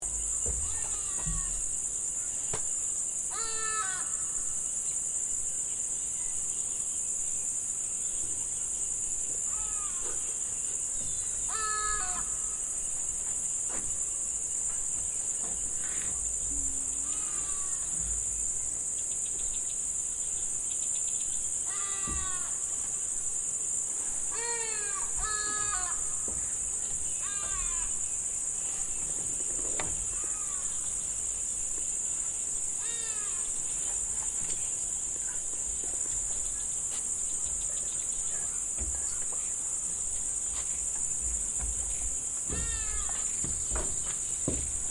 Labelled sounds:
Hadada Ibis (Bostrychia hagedash)
- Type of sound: song
- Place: Lobeke National Park, Gran Savanna, platform, Cameroon
- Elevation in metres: 400
- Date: 2019-03-14 16:30